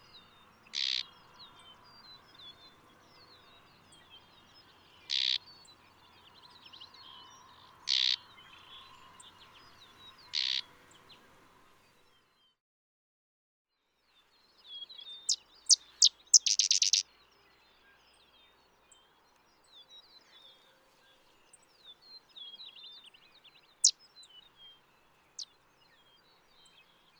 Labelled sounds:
Sedge Wren (Cistothorus stellaris)